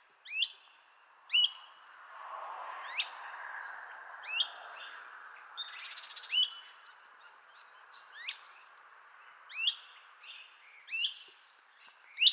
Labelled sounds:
Nutting's Flycatcher (Myiarchus nuttingi)
- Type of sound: dawn song